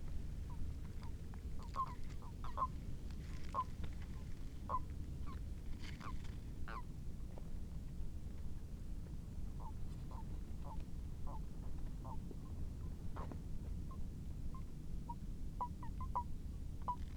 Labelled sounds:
Common Toad (Bufo bufo)
- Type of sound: advertisement call